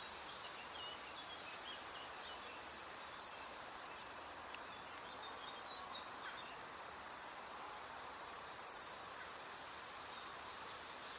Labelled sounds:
Common Blackbird (Turdus merula)
- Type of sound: call